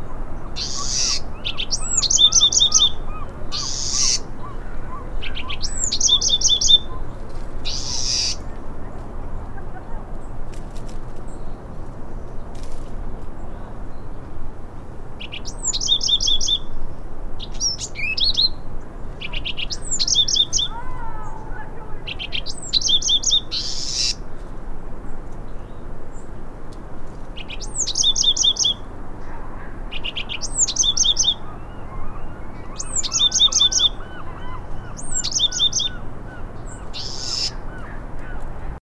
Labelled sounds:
Bewick's Wren (Thryomanes bewickii)